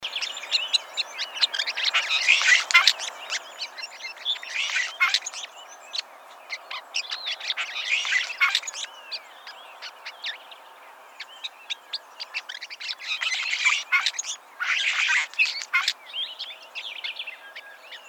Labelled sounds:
Cape Sugarbird (Promerops cafer)
- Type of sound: call, song
- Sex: male
- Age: adult
- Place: Kirstenbosch Botanical Garden, Cape Town, Western Cape, South Africa
- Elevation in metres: 130
- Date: 2019-10-17 08:05